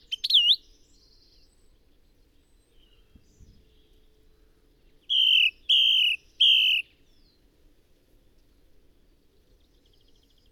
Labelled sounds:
Song Thrush (Turdus philomelos)
- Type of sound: song